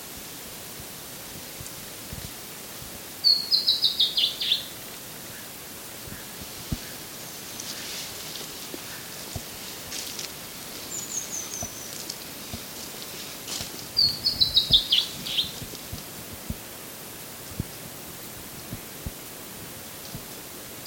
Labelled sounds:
Bertoni's Antbird (Drymophila rubricollis)
- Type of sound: song